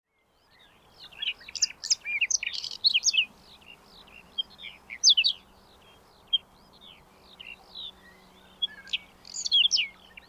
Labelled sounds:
Whinchat (Saxicola rubetra)
- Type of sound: song
- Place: Turzyn, Mazowieckie Voivodeship, Poland
- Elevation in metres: 80
- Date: 2022-05-02 07:00